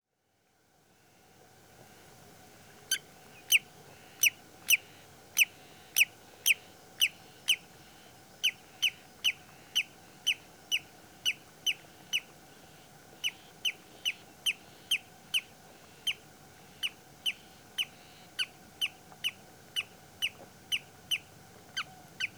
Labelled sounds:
Common Greenshank (Tringa nebularia)
- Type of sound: alarm call, call
- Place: Jiuduansha Wetland National Nature Reserve, Shanghai, China
- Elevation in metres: 0
- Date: 2023-09-08 05:06